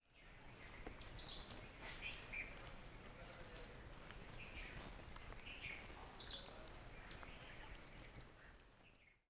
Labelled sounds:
Green Warbler (Phylloscopus nitidus)
- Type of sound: call
- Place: Yala, Sri Lanka
- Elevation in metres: 10
- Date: 2018-12-16 14:00
- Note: Calls from bird in canopy of riparian forest